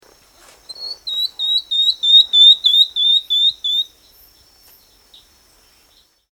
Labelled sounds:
Dusky Leaftosser (Sclerurus obscurior)
- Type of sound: song
- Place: Folha Seca, Ubatuba, São Paulo, Brazil
- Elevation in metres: 5
- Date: 2011-11-09